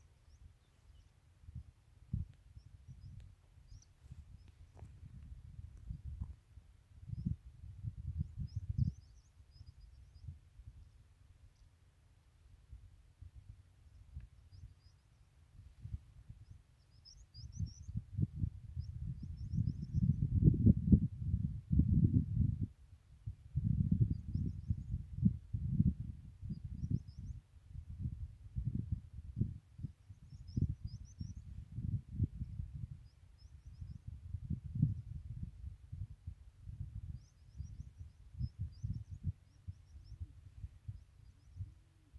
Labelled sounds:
Horned Lark (Eremophila alpestris)